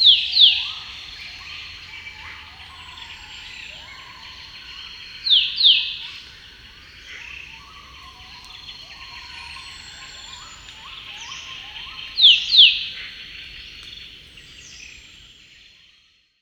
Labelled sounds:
Buff-breasted Babbler (Pellorneum tickelli)
- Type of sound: call